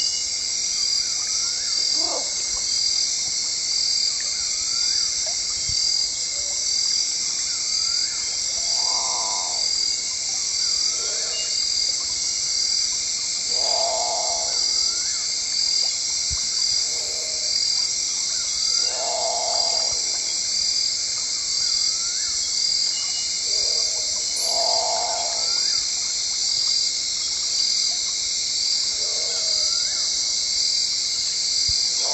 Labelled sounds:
Great Potoo (Nyctibius grandis)